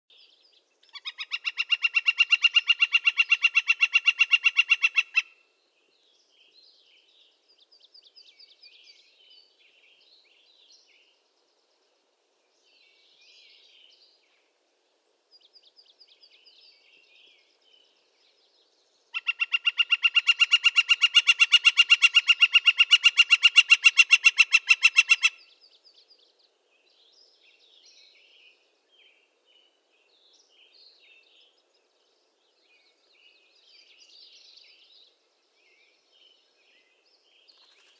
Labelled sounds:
Northern Flicker (Colaptes auratus)
- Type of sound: drumming, song
- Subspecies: collaris
- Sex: male
- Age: adult
- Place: Agua Chiquita area, Sacramento Mountains, Otero County, New Mexico, United States
- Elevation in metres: 2900
- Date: 2020-06-19 06:00
- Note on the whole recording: songs and drum from the top of a couple of broken-off, 15 m dead trees; interval shortened at 1:27, and at 3:44, with two more widely-spaced songs